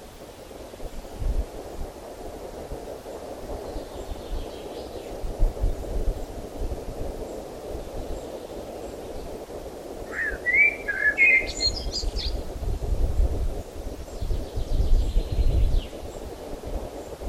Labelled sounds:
Common Blackbird (Turdus merula)
- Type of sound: song